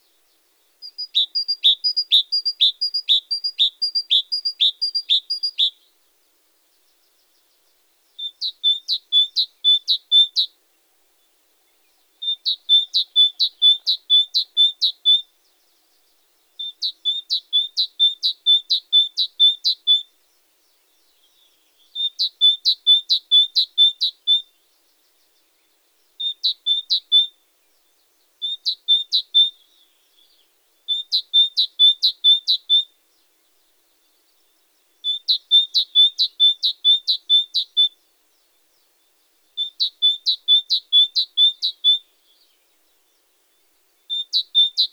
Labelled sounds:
Great Tit (Parus major)
- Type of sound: song